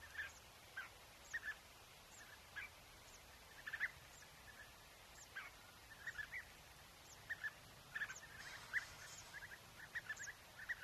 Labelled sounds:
European Bee-eater (Merops apiaster)